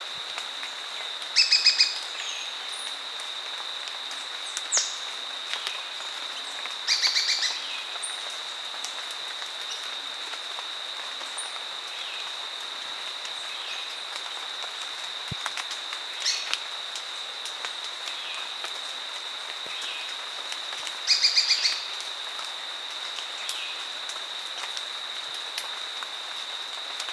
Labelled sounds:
White-throated Spadebill (Platyrinchus mystaceus)
- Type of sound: song
- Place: Bosque La Meseta, Vereda San José de Suaita, Suaita, Santander, Colombia
- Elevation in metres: 1800
- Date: 2014-07-03 07:10